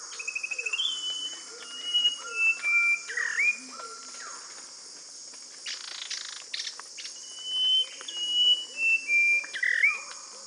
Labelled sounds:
Rusty Mouse-warbler (Origma murina)
- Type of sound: song